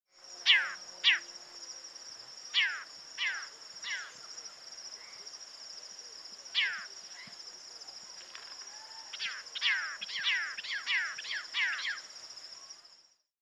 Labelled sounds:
Black-crowned Tchagra (Tchagra senegalus)
- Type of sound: call
- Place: Portuguese bridge, Debre Libanos, Ethiopia
- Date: 2015-11-30 14:00